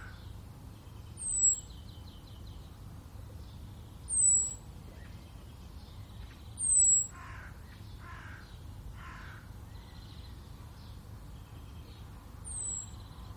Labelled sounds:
Common Blackbird (Turdus merula)
- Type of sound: call